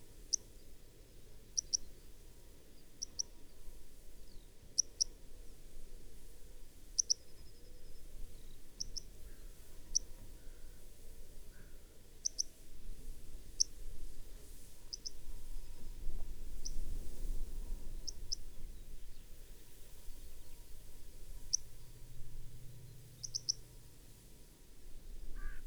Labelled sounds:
Corn Bunting (Emberiza calandra)
- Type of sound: call